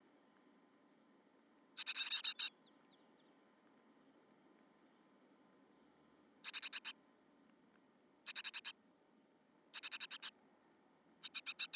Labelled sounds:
Great Tit (Parus major)
- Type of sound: begging call, hatchling or nestling
- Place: Newcastle upon Tyne, Tyne and Wear, England, United Kingdom
- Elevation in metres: 90
- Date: 2000-06-03 13:30